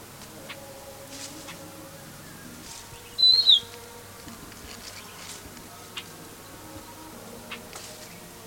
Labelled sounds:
Siberian Rubythroat (Calliope calliope)
- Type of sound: call
- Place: Tambon Ban Luang, Amphoe Chom Thong, Chang Wat Chiang Mai, Thailand
- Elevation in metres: 1300
- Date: 1986-01-24 17:20
- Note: One in dense ferns on open, cultivated slope